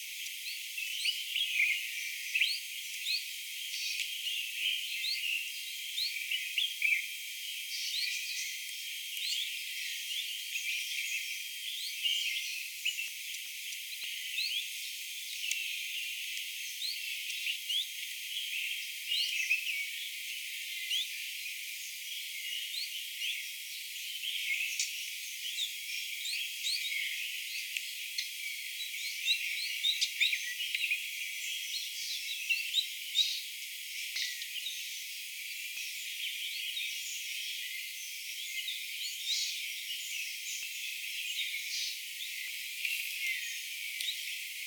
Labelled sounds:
Red-billed Firefinch (Lagonosticta senegala)
- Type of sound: call
- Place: Arusha, Arusha, Arusha Region, Tanzania
- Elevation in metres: 1500
- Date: 2018-06-08 16:30
- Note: In the garden of our lodge